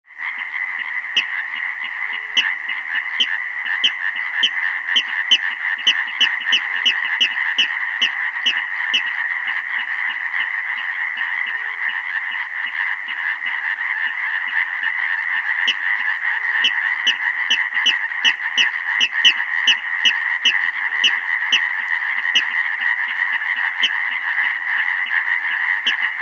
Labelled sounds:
Water Rail (Rallus aquaticus)
- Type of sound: song
- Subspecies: aquaticus
- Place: The Biebrza National Park, Poland
- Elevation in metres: 110
- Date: 2016-04-29 14:00